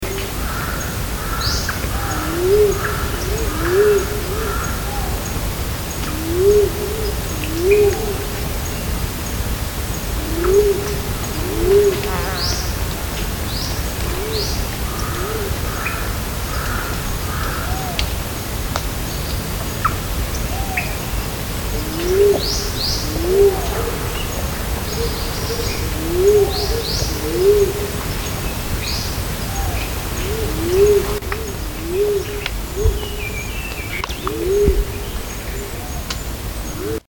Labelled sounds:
Black-naped Fruit Dove (Ptilinopus melanospilus)
- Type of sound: call
- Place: Tawi-Tawi, Sulu Archipelago, Philippines
- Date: 1995-01-01